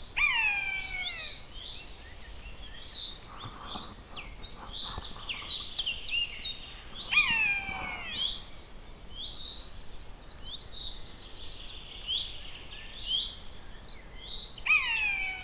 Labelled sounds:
Common Buzzard (Buteo buteo)
- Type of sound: call